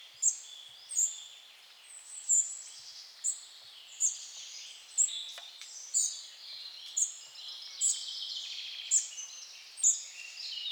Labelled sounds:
Spotted Flycatcher (Muscicapa striata)
- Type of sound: call
- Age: adult
- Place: Arrondissement de Montbard (near Chassey), Côte-d'Or, Bourgogne-Franche-Comté, France
- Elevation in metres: 340
- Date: 2023-06-09 09:00
- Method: in the hand